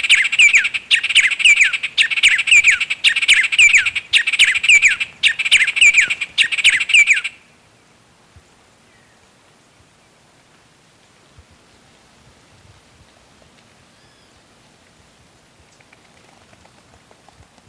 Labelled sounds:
White-rumped Tanager (Cypsnagra hirundinacea)
- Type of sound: duet